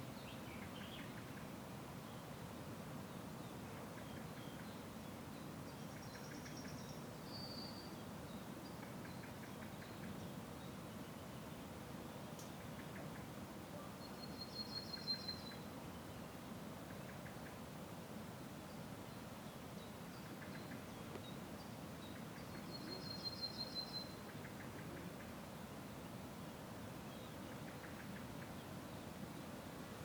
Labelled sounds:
Yellowhammer (Emberiza citrinella)